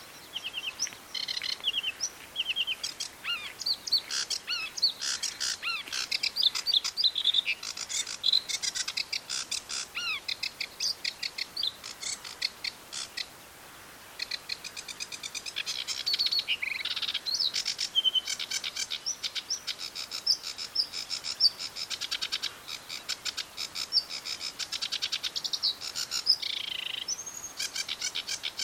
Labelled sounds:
Sedge Warbler (Acrocephalus schoenobaenus)
- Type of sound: song
- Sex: male
- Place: Ig, Ljubljansko barje, Ljubljana, Slovenia
- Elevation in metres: 280
- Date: 2022-05-02 10:00